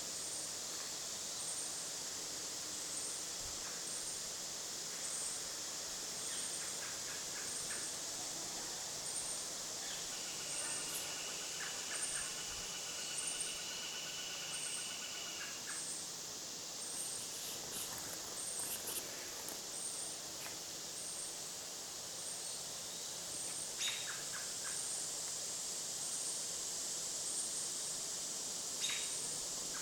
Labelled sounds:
Barred Owl (Strix varia)
- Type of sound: call